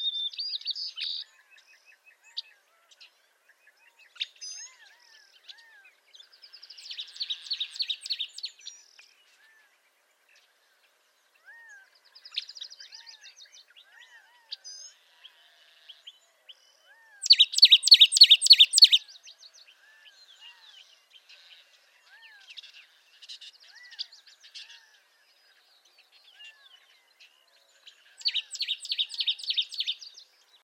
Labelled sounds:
Canyon Towhee (Melozone fusca)
- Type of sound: dawn song